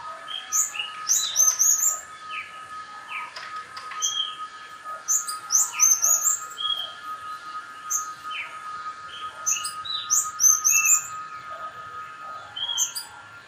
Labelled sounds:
Crowned Slaty Flycatcher (Griseotyrannus aurantioatrocristatus)
- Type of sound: song